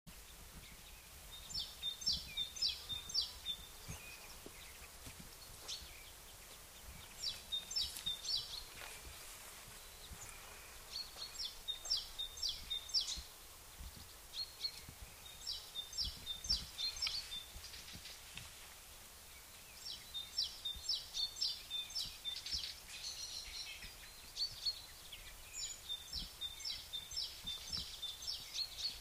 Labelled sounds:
Great Tit (Parus major)
- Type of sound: song
- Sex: male
- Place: refugio de la serpiente, estepa, Sevilla, Andalucía, Spain
- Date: 2015-12-21
- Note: Bosque de repoblación de pinos carrascos en sierra caliza con un gran sotobosque de palmito de los mayores de España